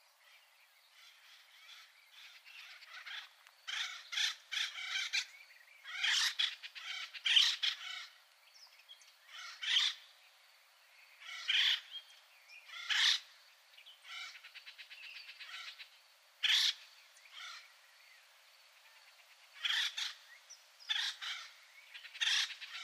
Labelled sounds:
Bullock's Oriole (Icterus bullockii)
- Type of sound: dawn song